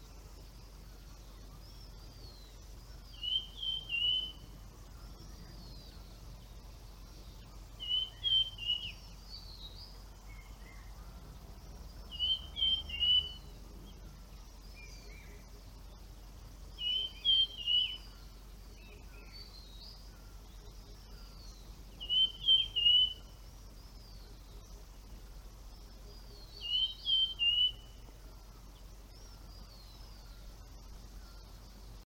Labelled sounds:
Rusty-fronted Barwing (Actinodura egertoni)
- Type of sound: call